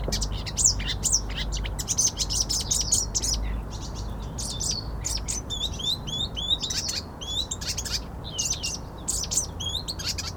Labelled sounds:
Marsh Warbler (Acrocephalus palustris)
- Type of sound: song